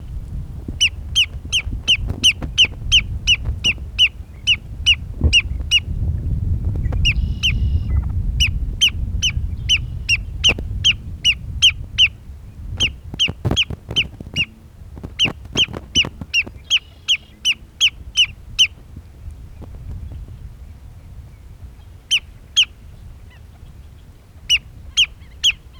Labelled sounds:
Lesser Yellowlegs (Tringa flavipes)
- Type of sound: call, Peer call
- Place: south of Hayes on Illinois Plant Rd., Calcasieu Parish, Louisiana, United States
- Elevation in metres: 0
- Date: 2024-03-23 11:00